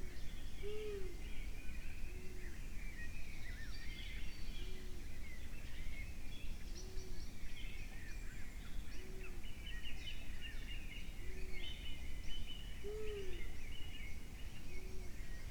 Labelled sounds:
Long-eared Owl (Asio otus)
- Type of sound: song